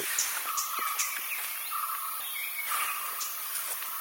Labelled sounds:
Nilgiri Flowerpecker (Dicaeum concolor)
- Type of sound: call
- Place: Poringal kuttu; Pariyaram, Thrissur, Kerala, India
- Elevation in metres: 100
- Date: 2016-02-07 10:00
- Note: from a bush 15 ft high 50 ft away